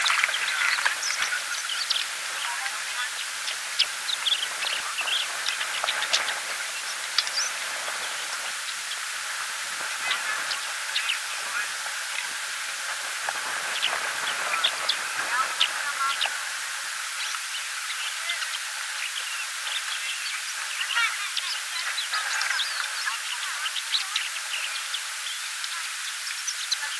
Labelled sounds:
Alpine Accentor (Prunella collaris)
- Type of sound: song
- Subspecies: collaris
- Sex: male
- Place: Sesto, Bozen, Trentino-Alto Adige, Italy
- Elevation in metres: 2300
- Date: 2017-08-31 14:30
- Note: subsong of a bird only 5-10 m away, rather quiet, hence the amount of white noise